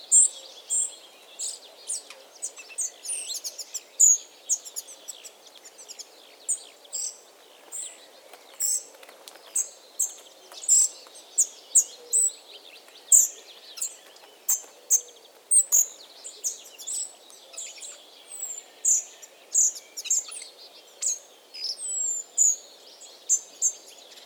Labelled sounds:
Spotted Flycatcher (Muscicapa striata)
- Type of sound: song